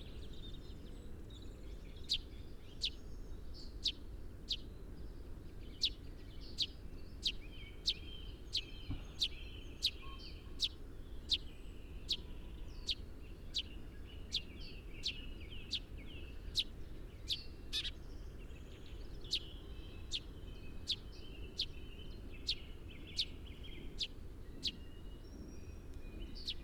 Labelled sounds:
Eurasian Tree Sparrow (Passer montanus)
- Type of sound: call